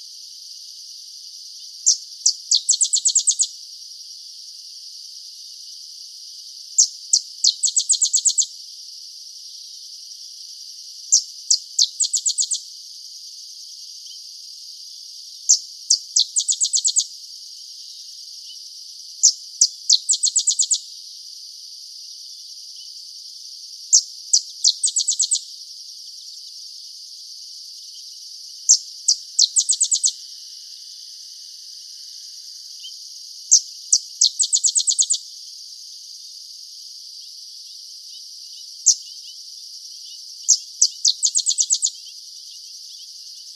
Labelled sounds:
Sedge Wren (Cistothorus stellaris)
- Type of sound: song